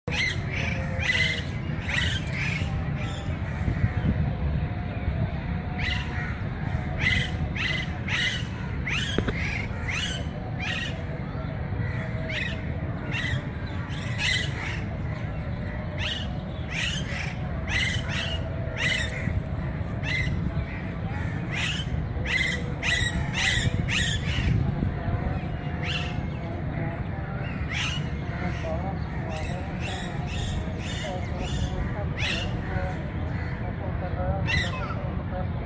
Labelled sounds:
Alexandrine Parakeet (Psittacula eupatria)
- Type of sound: call
- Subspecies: nipalensis
- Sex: female, male
- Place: Faisalabad, Faisalabad, Punjab, Pakistan
- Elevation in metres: 190
- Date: 2017-01-01 15:00